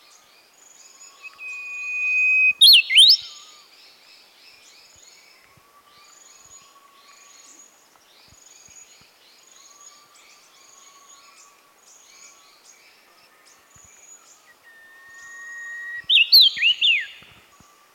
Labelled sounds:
Brown-flanked Bush Warbler (Horornis fortipes)
- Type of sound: song
- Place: Eaglenest WLS - Lama Camp, India
- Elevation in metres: 2400
- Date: 2017-03-02 06:15
- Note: One in bushes on north slope at km 12 marker, below the camp